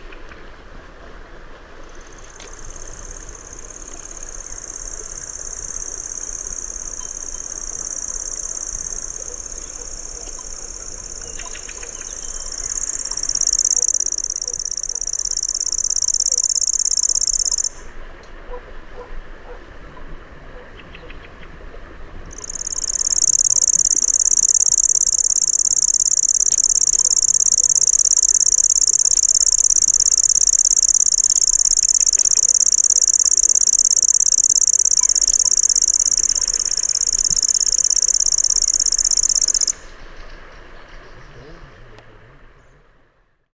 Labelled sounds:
Lanceolated Warbler (Locustella lanceolata)
- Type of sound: song